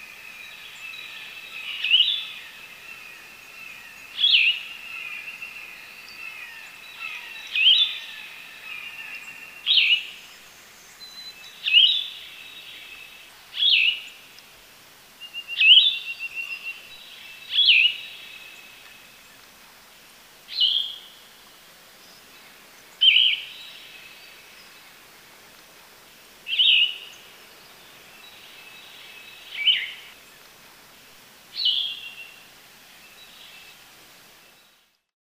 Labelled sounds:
Yellow-throated Vireo (Vireo flavifrons)
- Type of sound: song